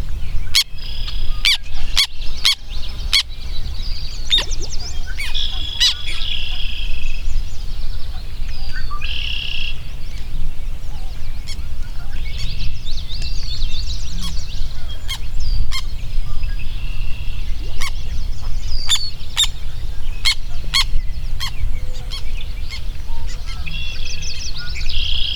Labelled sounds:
Black Tern (Chlidonias niger)
- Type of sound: call